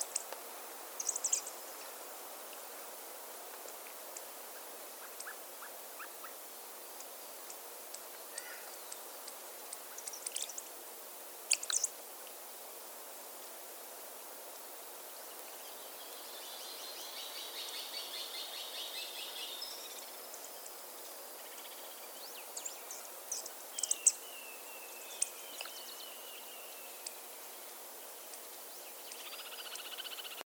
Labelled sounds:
Cinereous Tyrant (Knipolegus striaticeps)
- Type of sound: song